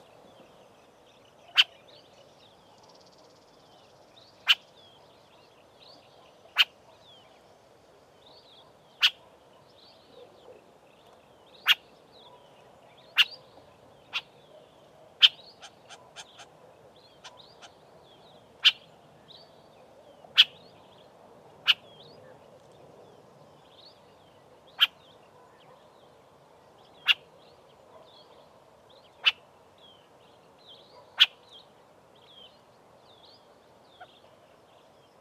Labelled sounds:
Southern Tchagra (Tchagra tchagra)
- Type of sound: call
- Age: adult
- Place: 12 Willeton Road (near Grahamstown), Western District, Eastern Cape, South Africa
- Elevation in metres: 600
- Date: 2021-02-16 07:00
- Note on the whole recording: Two birds were flitting around together from bush to bush in the early morning. I presume these are contact call between male and female. The one bird makes the loud 'chip' call and the other one the softer more trilling call in between. At one stage it looked like they were chasing one another but not aggressively which made me think it could be a kind of courtship behaviour